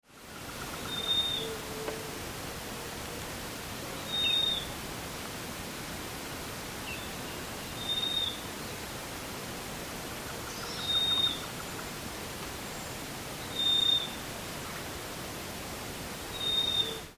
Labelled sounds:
Tawny-crowned Greenlet (Tunchiornis ochraceiceps)
- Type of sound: Song
- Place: Lamanai Outpost Lodge, Belize
- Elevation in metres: 20
- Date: 2011-04-03